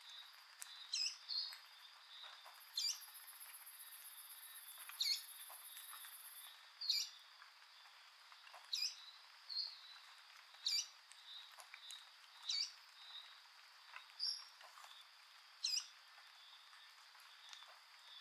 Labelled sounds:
Plain-brown Woodcreeper (Dendrocincla fuliginosa)
- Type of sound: call